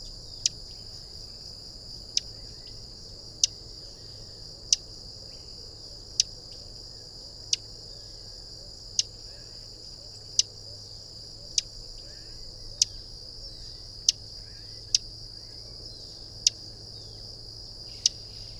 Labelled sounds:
Lincoln's Sparrow (Melospiza lincolnii)
- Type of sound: call
- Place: Estanque de Aguas Negras, San Blas, Nayarit, Mexico
- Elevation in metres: 10
- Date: 2019-02-02 09:00